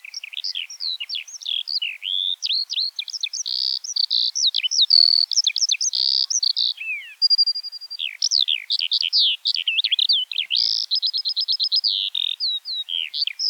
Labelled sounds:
Eurasian Skylark (Alauda arvensis)
- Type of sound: song
- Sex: male
- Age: adult
- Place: Birkenfeld (near Idar-Oberstein), Rheinland-Pfalz, Germany
- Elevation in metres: 300
- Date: 1996-05-30 19:59
- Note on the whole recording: Sony TCD-D7 + 40cm-parabola; open meadow; wav: 48kHz, 16bit; mp3: 320kBps; Filter: HP 700Hz 24dB, NR12dB